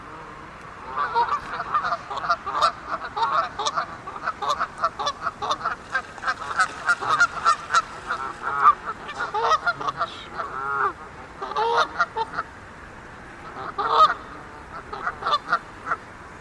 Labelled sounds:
Canada Goose (Branta canadensis)
- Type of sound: call
- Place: Genneper Parken, Eindhoven, Noord-Brabant, Netherlands
- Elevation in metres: 20
- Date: 2023-11-03 11:03